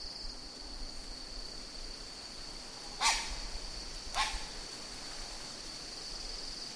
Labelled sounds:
Halmahera Paradise-crow (Lycocorax pyrrhopterus)
- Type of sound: call
- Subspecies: morotensis
- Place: Jalan Logging Besar, East Morotai, Morotai Island, North Maluku, Indonesia
- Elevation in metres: 800
- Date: 2014-07-02 13:05